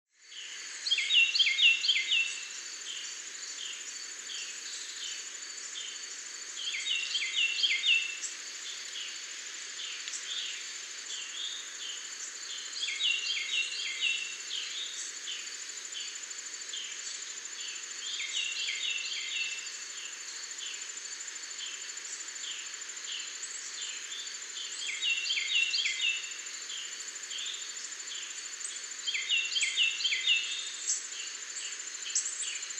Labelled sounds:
Carolina Wren (Thryothorus ludovicianus)
- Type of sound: song
- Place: Chincoteague National Wildlife Refuge, Accomack County, Virginia, United States
- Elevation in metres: 0
- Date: 2017-10-23 11:00